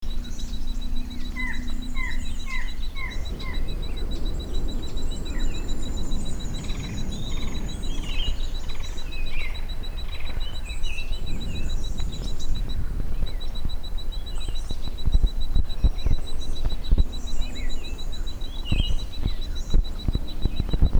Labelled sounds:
Uniform Antshrike (Thamnophilus unicolor)
- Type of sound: subsong
- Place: Distrito Metropolitano de Quito, Pichincha, Parroquia Nanegalito, Nueva Granada, Hacienda Los Yumbos, Ecuador
- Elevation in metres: 1600
- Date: 2020-08-16 07:13